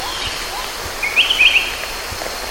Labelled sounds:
Bornean Bulbul (Rubigula montis)
- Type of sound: song
- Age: adult
- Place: Paya Maga, Sarawak, Borneo, Malaysia
- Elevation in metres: 750
- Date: 2016-04-26 18:30